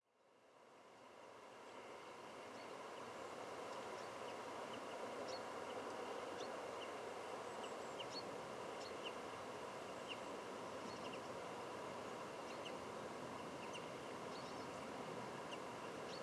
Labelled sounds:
Common Chaffinch (Fringilla coelebs)
- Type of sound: call, flight call
- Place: Landsort, Nynäshamn Municipality, Stockholms län, Sweden
- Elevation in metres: 10
- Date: 2023-09-29 07:00